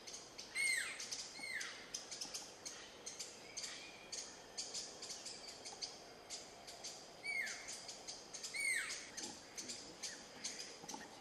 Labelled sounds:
Buff-throated Woodcreeper (Xiphorhynchus guttatus)
- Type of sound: call
- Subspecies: guttatoides
- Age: adult
- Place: Trilha Mata da Lagoa - Carajás, Parauapebas-PA, Pará, Brazil
- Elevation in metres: 700
- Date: 2023-09-11 6:57
- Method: in the hand